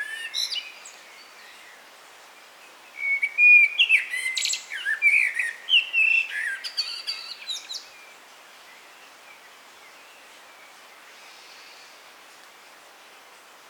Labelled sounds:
Common Blackbird (Turdus merula)
- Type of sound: song